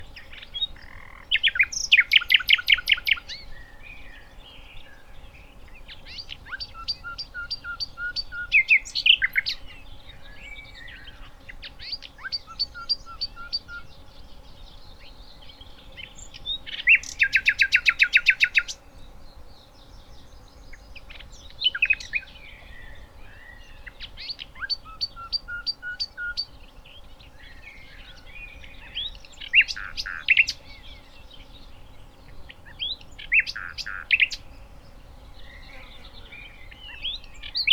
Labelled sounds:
Common Nightingale (Luscinia megarhynchos)
- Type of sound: song
- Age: adult
- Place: Arrondissement de Châtellerault (near Berthegon), Vienne, Nouvelle-Aquitaine, France
- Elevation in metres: 80
- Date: 2023-04-28 15:30
- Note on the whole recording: Same bird and same place as XC834014